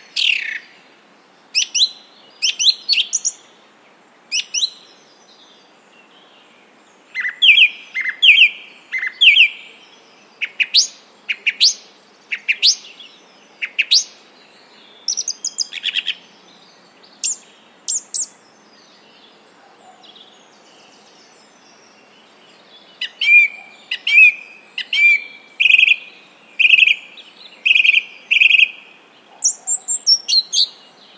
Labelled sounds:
Song Thrush (Turdus philomelos)
- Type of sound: song